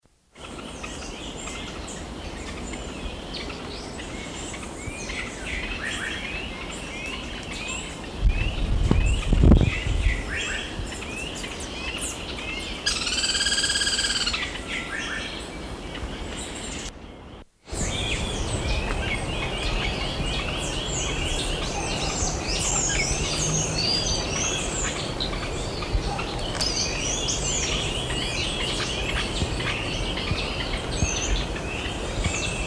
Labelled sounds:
Sepia-capped Flycatcher (Leptopogon amaurocephalus)